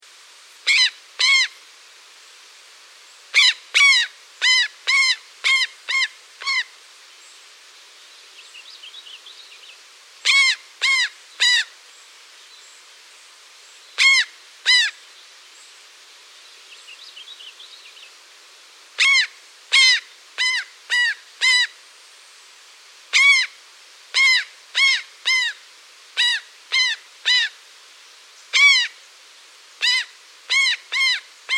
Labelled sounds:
Brown Jay (Psilorhinus morio)
- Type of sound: call, song
- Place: Ciudad de Cuetzalan, Puebla, Mexico
- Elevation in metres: 1000
- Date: 2013-08-17 08:00
- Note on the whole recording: in the forest, and close to houses